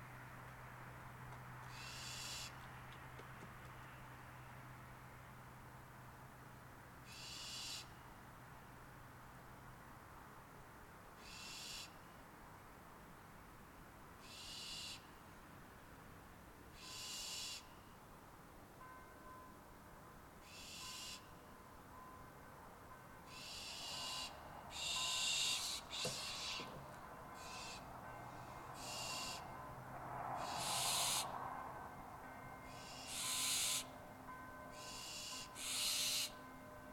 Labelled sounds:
Western Barn Owl (Tyto alba)